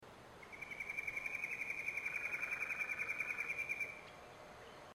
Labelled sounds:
Lewin's Honeyeater (Meliphaga lewinii)
- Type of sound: call
- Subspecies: lewinii
- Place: Banora Point, New South Wales, Australia
- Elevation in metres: 0
- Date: 2013-07-02 08:00
- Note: A bird calling from a forest